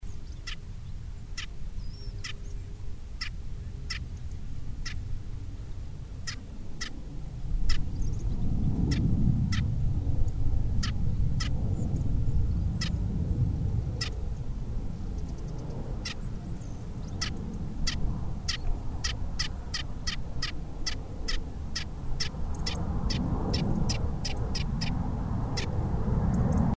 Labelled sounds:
Balearic Warbler (Curruca balearica)
- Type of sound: call
- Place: Son Real (Mallorca), Spain
- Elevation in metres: 0
- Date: 2010-11-07 13:00
- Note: sometimes considered as seperate species Balearic Warbler. Poor recording due to frequently overflying planes